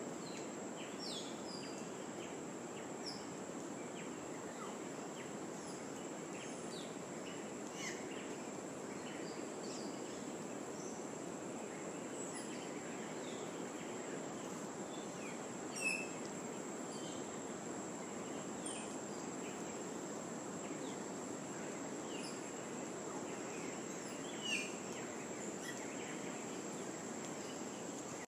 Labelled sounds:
Samoan Starling (Aplonis atrifusca)
- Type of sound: song